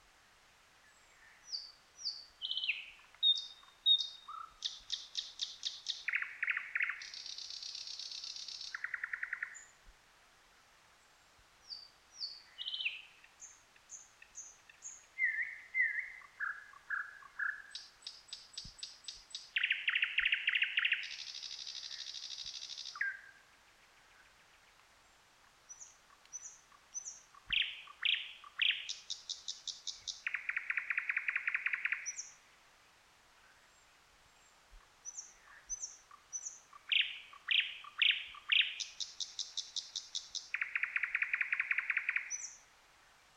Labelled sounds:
Thrush Nightingale (Luscinia luscinia)
- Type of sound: song